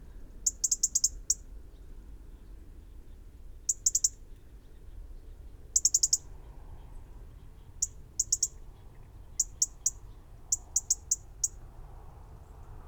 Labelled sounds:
European Robin (Erithacus rubecula)
- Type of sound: call
- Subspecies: melophilus
- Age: adult
- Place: Ryedale District, (near Helperthorpe), North Yorkshire, England, United Kingdom
- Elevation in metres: 80
- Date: 2020-09-29 06:15
- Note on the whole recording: Robin call ... dpa 4060s in parabolic to MixPre3 ... not edited ... background noise